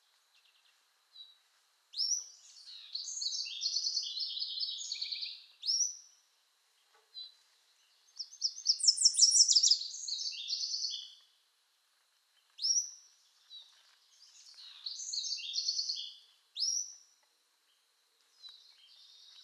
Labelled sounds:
Cordilleran Flycatcher (Empidonax occidentalis)
- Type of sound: call